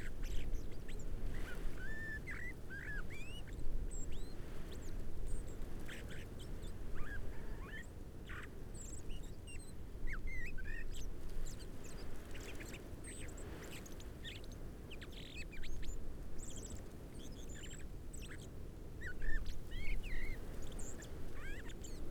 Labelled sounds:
Common Blackbird (Turdus merula)